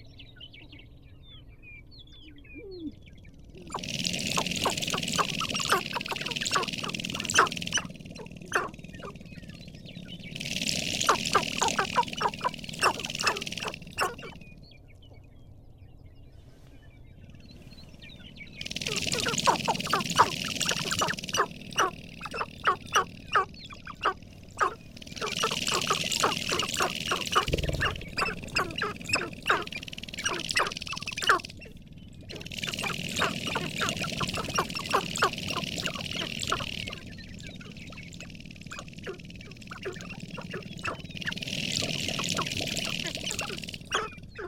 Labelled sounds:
Sharp-tailed Grouse (Tympanuchus phasianellus)
- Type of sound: lekking